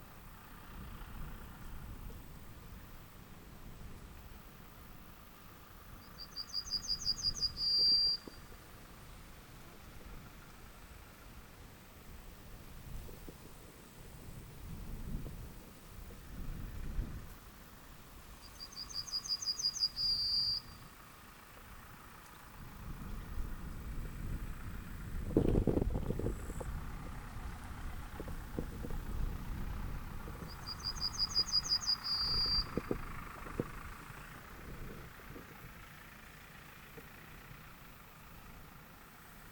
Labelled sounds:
Yellowhammer (Emberiza citrinella)
- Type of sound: song